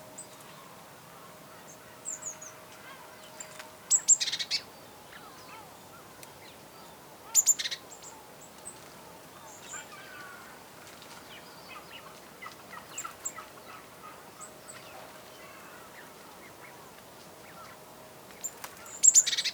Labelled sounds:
Eurasian Blue Tit (Cyanistes caeruleus)
- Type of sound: call